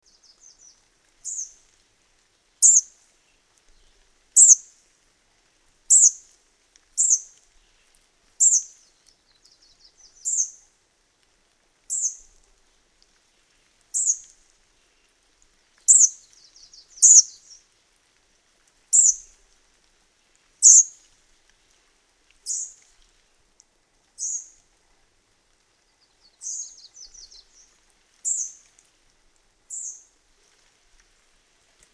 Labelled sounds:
Golden-browed Warbler (Basileuterus belli)
- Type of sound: call
- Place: Route 175 near Santiago Comaltepec, Oaxaca, Mexico
- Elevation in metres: 2800
- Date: 2015-03-15 11:45
- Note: calls from the same bird as in XC265652, in response to pishing